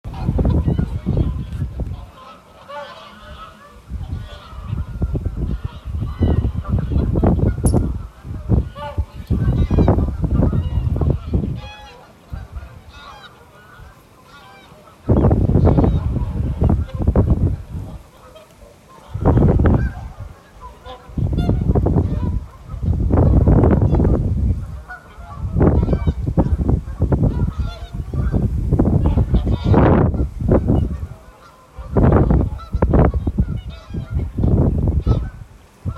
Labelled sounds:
Whooper Swan (Cygnus cygnus)
- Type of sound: call
- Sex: female, male
- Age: adult, juvenile
- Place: King's Lynn and West Norfolk District, Norfolk, England, United Kingdom
- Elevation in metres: 0
- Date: 2021-10-31 13:00